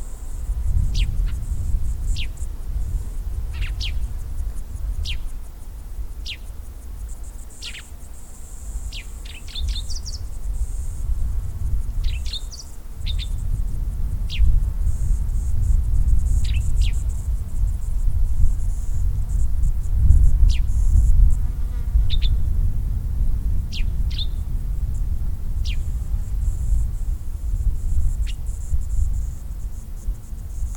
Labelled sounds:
Yellow-throated Sparrow (Gymnoris xanthocollis)